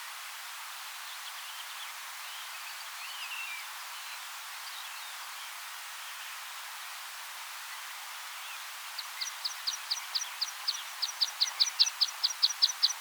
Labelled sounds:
Meadow Pipit (Anthus pratensis)
- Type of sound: song